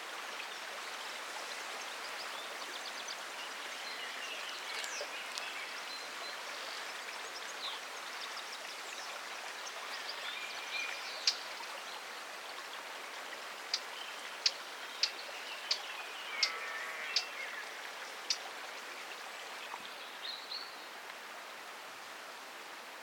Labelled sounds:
Eurasian Blackcap (Sylvia atricapilla)